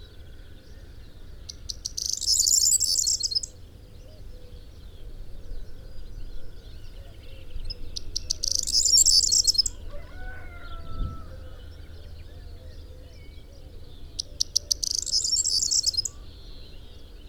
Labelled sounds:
Corn Bunting (Emberiza calandra)
- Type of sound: song